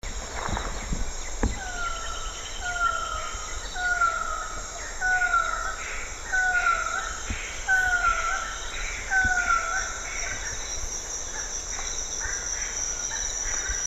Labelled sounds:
Slaty-backed Forest Falcon (Micrastur mirandollei)
- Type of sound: song
- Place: Itaituba, Para, Brazil
- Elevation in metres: 150
- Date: 2013-08-23 07:30